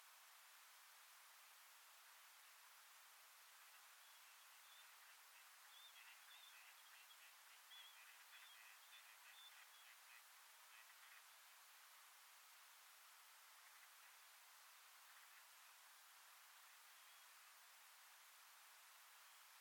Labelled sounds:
Gadwall (Mareca strepera)
- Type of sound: nocturnal flight call
- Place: Great Britain (near Nafferton), East Riding of Yorkshire, England, United Kingdom
- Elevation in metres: 10
- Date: 2020-10-31 00:21
- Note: Both the quack call and the whistle call